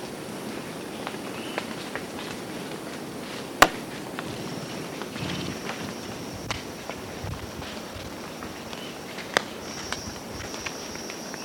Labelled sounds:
Masked Trogon (Trogon personatus)